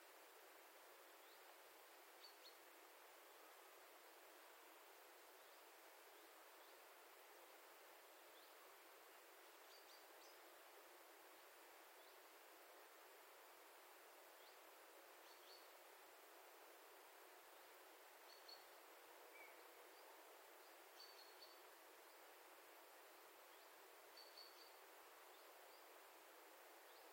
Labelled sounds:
Common Chiffchaff (Phylloscopus collybita)
- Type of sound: call
- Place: Bobingen / Schwettinger -in Bayern, Germany
- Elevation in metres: 516
- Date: 2019-09-03